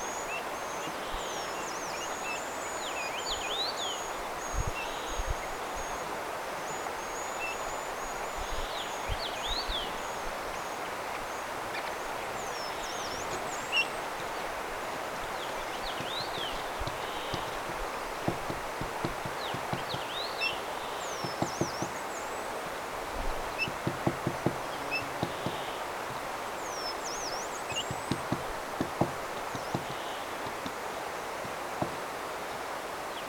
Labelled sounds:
Siberian Nuthatch (Sitta arctica)